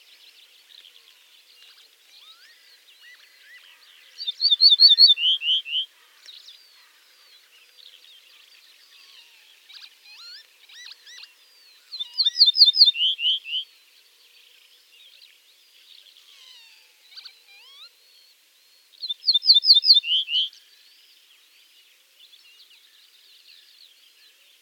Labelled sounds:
Ortolan Bunting (Emberiza hortulana)
- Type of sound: song